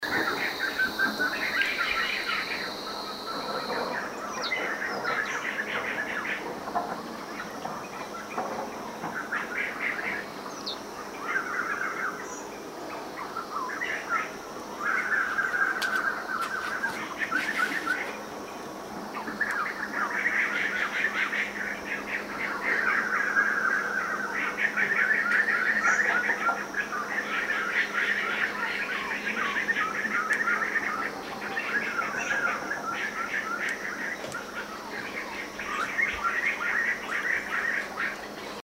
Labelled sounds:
White-crested Laughingthrush (Garrulax leucolophus)
- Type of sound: call
- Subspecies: leucolophus
- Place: Zhemgang, Bhutan
- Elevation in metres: 1900
- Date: 2012-11-10 11:00
- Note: Large, unseen group moving through primary forest